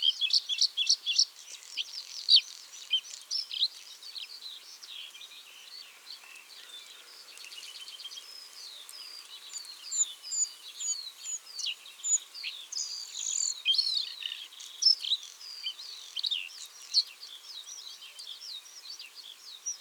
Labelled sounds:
Bluethroat (Luscinia svecica)